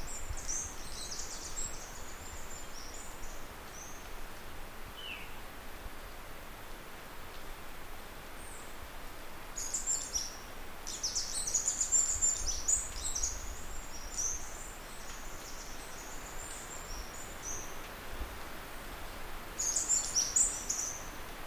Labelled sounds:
Andean Emerald (Uranomitra franciae)
- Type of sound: song